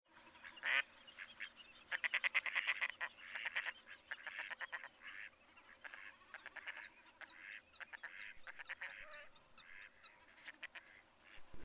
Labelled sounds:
Mallard (Anas platyrhynchos)
- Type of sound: call
- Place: Timaden. Årebolet, Tibro, Västergötland, Sweden
- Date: 2008-04-24
- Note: call from male hunting female in flight